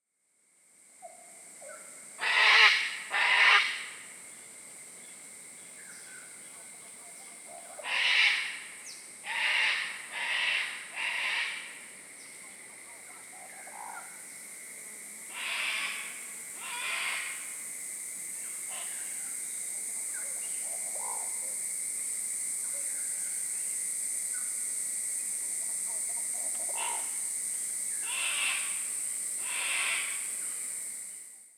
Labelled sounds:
Sulphur-crested Cockatoo (Cacatua galerita)
- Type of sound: call
- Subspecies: galerita
- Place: Cow Bay, Douglas Shire, Queensland, Australia
- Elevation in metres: 50
- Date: 2017-01-17 09:00